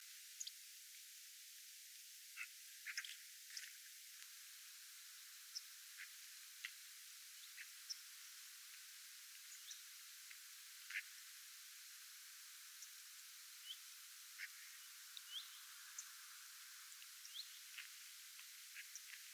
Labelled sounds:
Yellowhammer (Emberiza citrinella)
- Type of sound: call
- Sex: male
- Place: Målselv, Troms, Norway
- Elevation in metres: 10
- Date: 2017-04-29 08:00
- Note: Zoom H5 Telinga Pro-X stereo